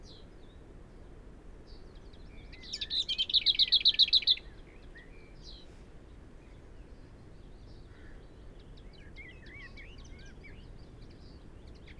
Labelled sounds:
Lesser Whitethroat (Curruca curruca)
- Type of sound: song
- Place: Ryedale District (near West Lutton), North Yorkshire, England, United Kingdom
- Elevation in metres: 100
- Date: 2016-05-03 06:33